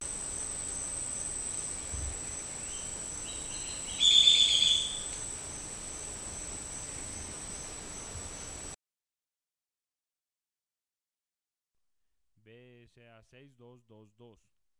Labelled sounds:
Swallow-tailed Kite (Elanoides forficatus)
- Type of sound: song
- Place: PNN Chiribiquete, Solano, Caquetá, Colombia
- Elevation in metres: 350
- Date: 2001-02-01